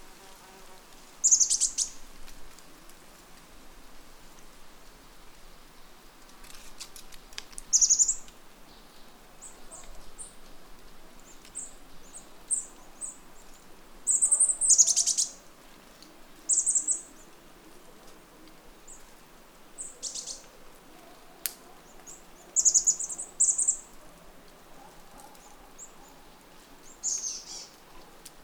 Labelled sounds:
Chestnut-backed Chickadee (Poecile rufescens)
- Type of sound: call